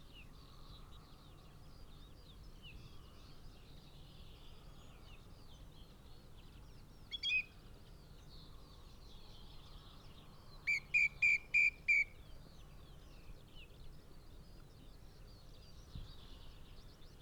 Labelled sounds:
Song Thrush (Turdus philomelos)
- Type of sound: song